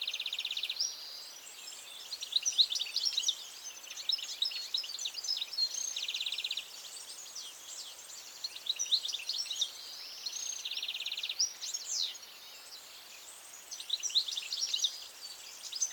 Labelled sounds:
European Goldfinch (Carduelis carduelis)
- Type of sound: song